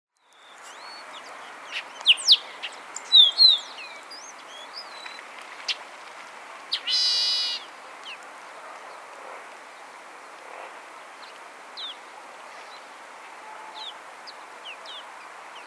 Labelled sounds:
Yellow-winged Blackbird (Agelasticus thilius)
- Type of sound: call, song
- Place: Laguna Alalay, Cochabamba, Bolivia
- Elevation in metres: 2600
- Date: 2016-09-15 09:00
- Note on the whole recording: Natural song and calls in flight (after 0:44) from a male about 3m up in bullrushes along edge of lake. Water levels very low